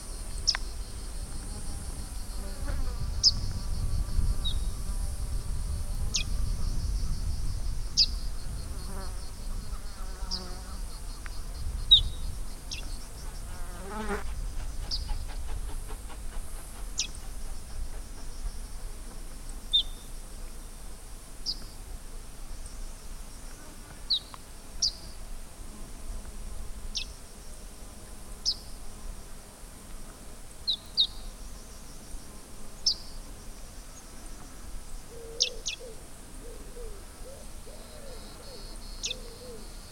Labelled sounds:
Cretzschmar's Bunting (Emberiza caesia)
- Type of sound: call
- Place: Argaka Dam, Cyprus
- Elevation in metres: 120
- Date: 2018-06-03 08:00